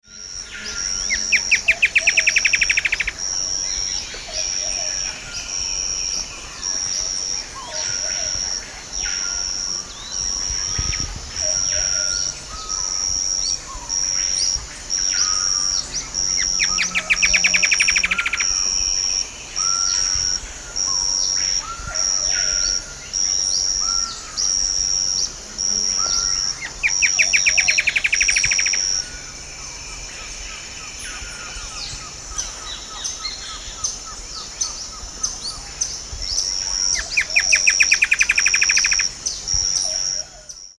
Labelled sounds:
Dugand's Antwren (Herpsilochmus dugandi)
- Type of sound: song
- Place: ExplorNapo and ACTS, Loreto, Peru
- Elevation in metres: 100
- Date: 2011-08-09 6:57
- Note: Male after playback. Canopy of terra firme